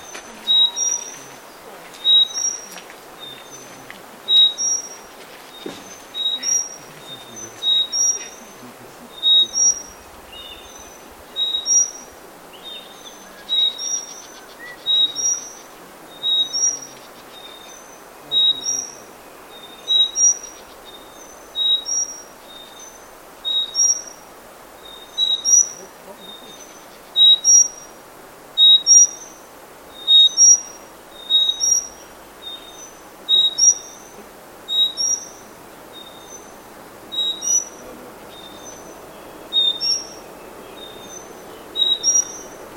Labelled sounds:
Large-billed Leaf Warbler (Phylloscopus magnirostris)
- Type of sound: call
- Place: Lulang, Xizang, China
- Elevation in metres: 2900
- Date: 2014-07-15 18:00